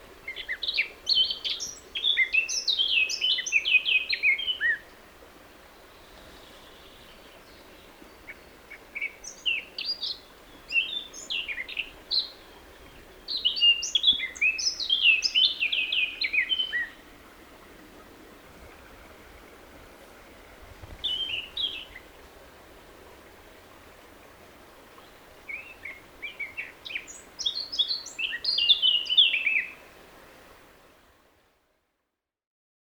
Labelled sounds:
Eurasian Blackcap (Sylvia atricapilla)
- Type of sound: song